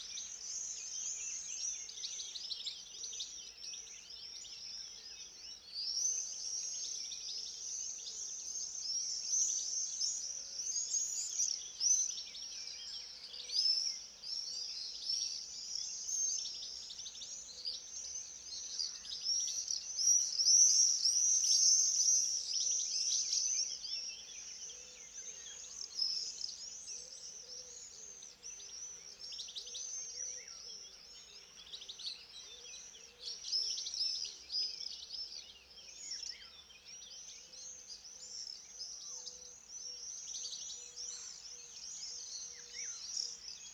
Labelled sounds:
Common Swift (Apus apus)
- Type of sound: flight call